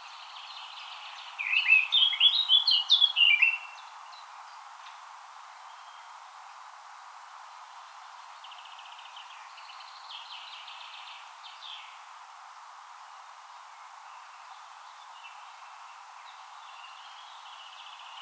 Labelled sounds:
Eurasian Blackcap (Sylvia atricapilla)
- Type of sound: song